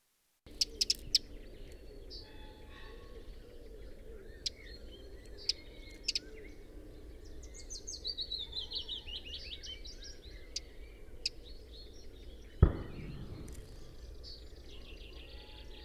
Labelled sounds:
Eurasian Wren (Troglodytes troglodytes)
- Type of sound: call
- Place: Ryedale District (near West Lutton), North Yorkshire, England, United Kingdom
- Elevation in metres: 100
- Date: 2018-05-01 06:05